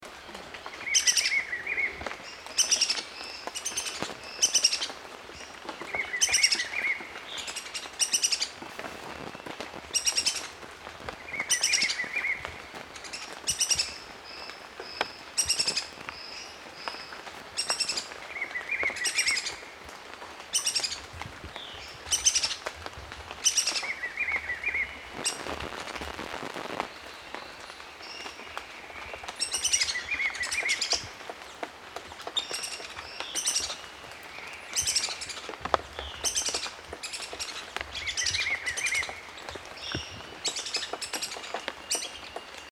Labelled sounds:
Yellow-eared Woodpecker (Veniliornis maculifrons)
- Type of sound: call
- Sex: female, male
- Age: adult
- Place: Mata dos Caetés, Vargem Alta-ES, Espírito Santo, Brazil
- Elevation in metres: 950
- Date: 2020-11-23 07:00